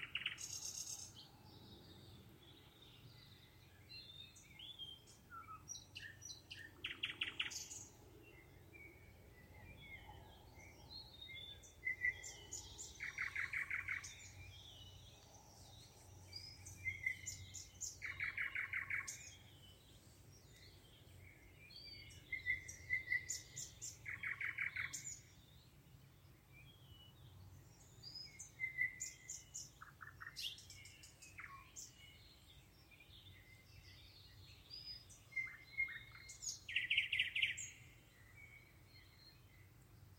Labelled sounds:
Thrush Nightingale (Luscinia luscinia)
- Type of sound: song